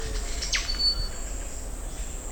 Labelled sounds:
White-bellied Thicket Fantail (Rhipidura leucothorax)
- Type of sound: song
- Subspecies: leucothorax
- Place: Nimbokrang, Papua, Indonesia
- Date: 2010-10-28 08:03